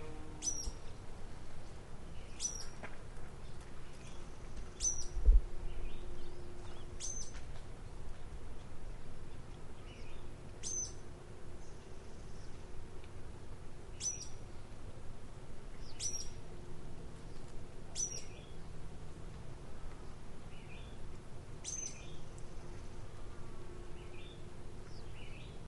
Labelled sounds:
Rufous-breasted Flycatcher (Leptopogon rufipectus)
- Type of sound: song